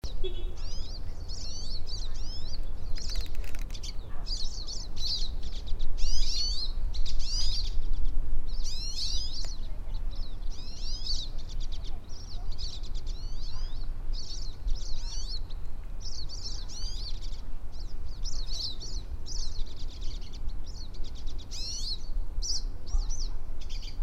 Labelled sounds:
Pine Siskin (Spinus pinus)
- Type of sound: call, song
- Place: Mount Douglas, Victoria, Vancouver Island, BC, Canada
- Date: 2013-04-22 12:16